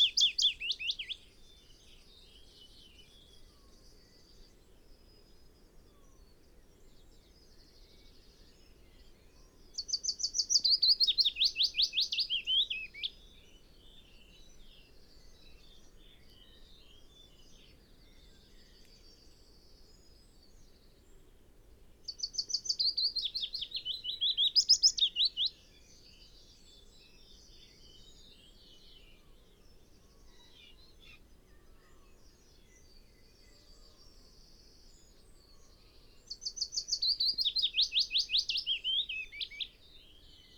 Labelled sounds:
Willow Warbler (Phylloscopus trochilus)
- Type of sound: song